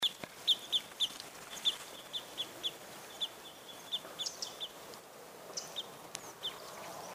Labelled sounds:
Parrot Crossbill (Loxia pytyopsittacus)
- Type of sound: call
- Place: Castricum, Bergen, Noord-Holland, Netherlands
- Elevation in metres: 10
- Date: 2017-10-17 11:28
- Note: Two females and a male preening just after having taken a bath